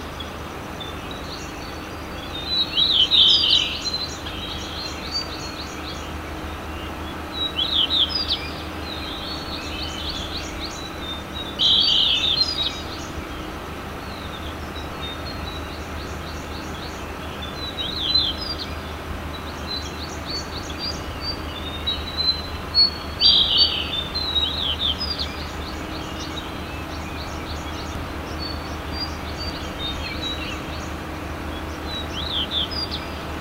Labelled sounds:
Blue Rock Thrush (Monticola solitarius)
- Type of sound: song